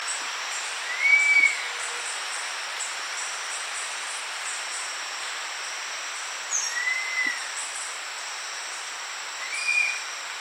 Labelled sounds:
Dusky-capped Flycatcher (Myiarchus tuberculifer)
- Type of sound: call
- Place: Kourou, Roche-Corail, French Guiana
- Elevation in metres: 60
- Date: 2018-06-19 11:30